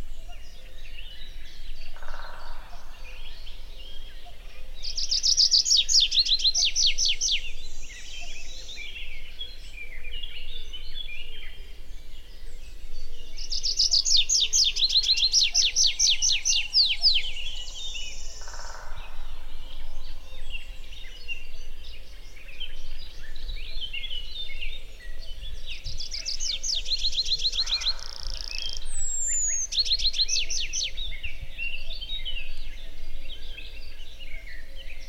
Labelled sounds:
Tree Pipit (Anthus trivialis)
- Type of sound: song